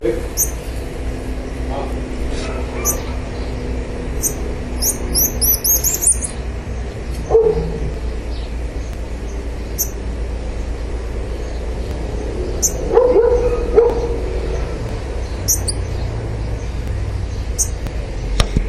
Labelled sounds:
Crowned Slaty Flycatcher (Griseotyrannus aurantioatrocristatus)
- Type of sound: song
- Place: Costanera Sur, Salto ciudad, Uruguay
- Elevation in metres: 14
- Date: 2011-01-14